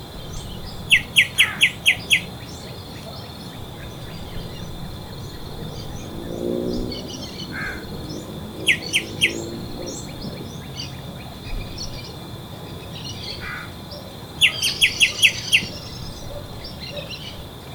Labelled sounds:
White-winged Becard (Pachyramphus polychopterus)
- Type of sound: song
- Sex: male
- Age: adult
- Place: Goiânia, Elevatória de Água Bruta Meia Ponte, Goiás, Brazil
- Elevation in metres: 700
- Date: 2021-05-08 6:57